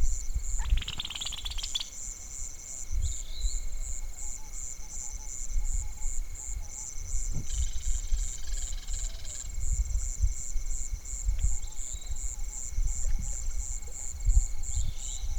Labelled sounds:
Four-banded Sandgrouse (Pterocles quadricinctus)
- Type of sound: call
- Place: Larabanga, West Gonja, Northern Region, Ghana
- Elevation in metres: 170
- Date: 2001-01-28 18:45